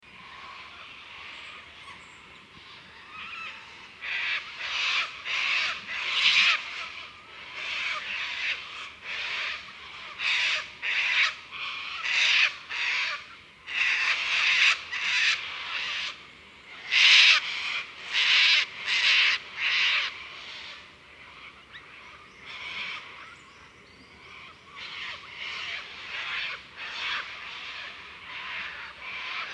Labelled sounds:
Sulphur-crested Cockatoo (Cacatua galerita)
- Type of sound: call, flight call
- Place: Penguin, Central Coast Council, Tasmania, Australia
- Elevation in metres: 140
- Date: 2020-06-18 10:00
- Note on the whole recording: Flock of 100+ birds